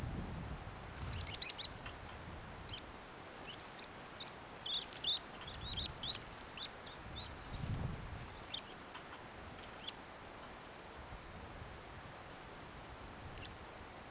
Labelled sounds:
Water Pipit (Anthus spinoletta)
- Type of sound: call, flight call
- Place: Schlappinerjoch, Gargellen, Bez. Bludenz, Vorarlberg, Austria
- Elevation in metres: 2200
- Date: 2021-09-26 07:00